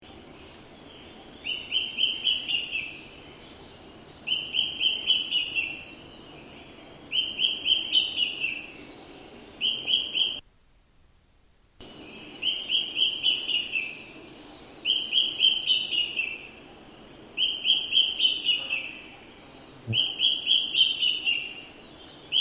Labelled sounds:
Philippine Hawk-Cuckoo (Hierococcyx pectoralis)
- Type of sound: song
- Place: Negros; Mt. Canlaon, Philippines
- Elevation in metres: 900
- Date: 2010-05-04
- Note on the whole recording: Previously published on AVoCet as AV10779. Certainty: 100%. ID determined by: not specifically indicated; recordist normally sees birds recorded and indicates if any question. GPS: estimate from Google Earth